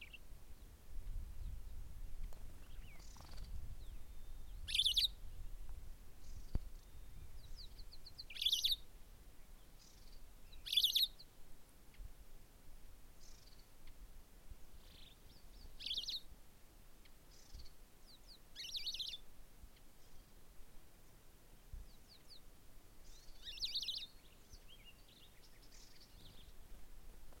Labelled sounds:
White-throated Canary (Crithagra albogularis)
- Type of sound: call
- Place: Augrabies Falls National Park, Northern Cape, South Africa
- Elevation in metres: 550
- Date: 2014-08-23 07:00